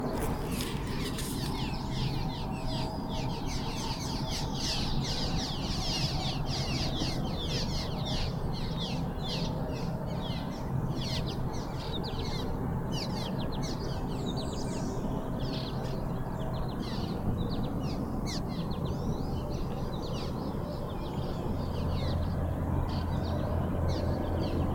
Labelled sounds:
American Cliff Swallow (Petrochelidon pyrrhonota)
- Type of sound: call
- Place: Minnesota River NWR Bloomington Ferry Unit, United States
- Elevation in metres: 220
- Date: 2020-06-25 09:30